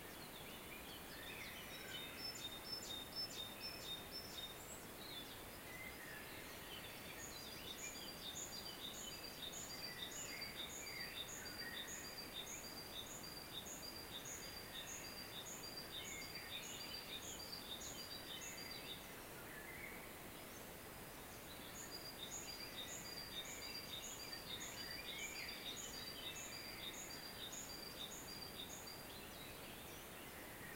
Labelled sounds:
Great Tit (Parus major)
- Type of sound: song
- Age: adult
- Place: Dubrava, Brescki rajon, Brest Region, Belarus
- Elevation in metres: 160
- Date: 2021-06-15 04:27